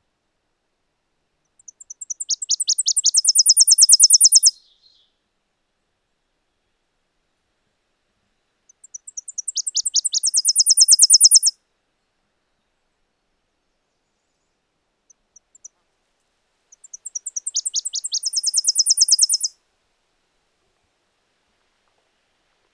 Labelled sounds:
Tennessee Warbler (Leiothlypis peregrina)
- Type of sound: song